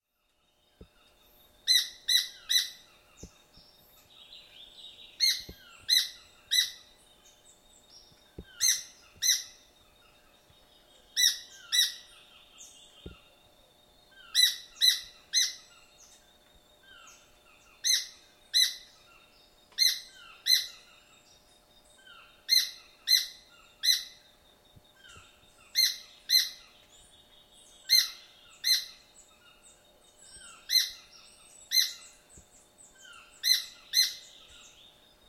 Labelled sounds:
Black-billed Treehunter (Thripadectes melanorhynchus)
- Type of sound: call
- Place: Provincia de Napo, Ecuador
- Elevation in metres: 1400
- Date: 2016-07-12 07:00
- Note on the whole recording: Garden of lodge, where calling loudly each morning. Possibly with a nest nearby (?)